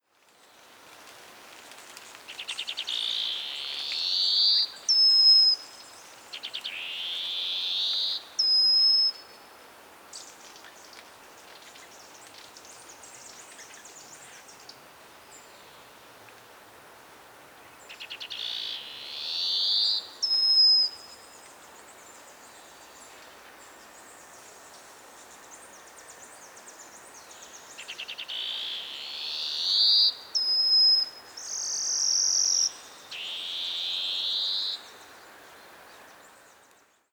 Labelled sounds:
Plain-colored Seedeater (Catamenia inornata)
- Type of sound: song
- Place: Quito, Distrito Metropolitano de Quito, Pichincha, Ecuador
- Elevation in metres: 2900
- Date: 2015-02-09 09:30
- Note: Sennheiser ME66 + K6 + FEL 3.5 MX + Sony PCM-10; Low Cut filter (1000 Hz, 6dB) and fade in/out with Audacity